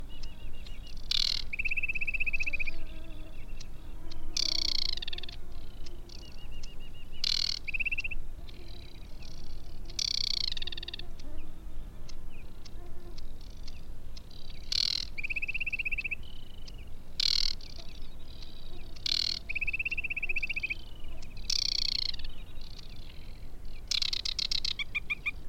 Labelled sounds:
Aquatic Warbler (Acrocephalus paludicola)
- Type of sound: song
- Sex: male
- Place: Lawki Swamp, Biebrzanski NP, Gmina Trzcianne (near Stójka), moniecki, podlaskie, Poland
- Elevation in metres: 100
- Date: 2018-06-19 20:55